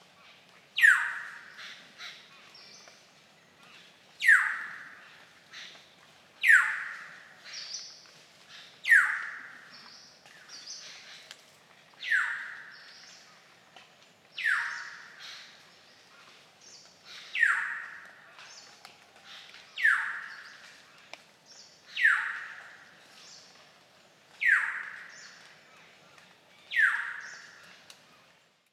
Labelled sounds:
Black-hooded Oriole (Oriolus xanthornus)
- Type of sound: call